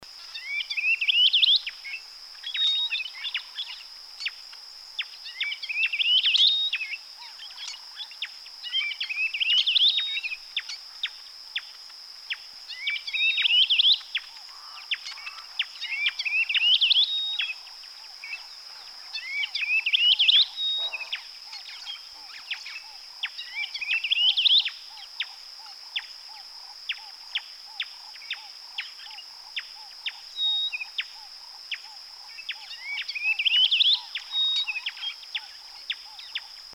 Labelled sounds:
Ashy Cisticola (Cisticola cinereolus)
- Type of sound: song
- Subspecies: schillingsi
- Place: Shaba National Reserve, Kenya
- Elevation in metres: 800
- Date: 2018-11-15 07:02
- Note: on top of bush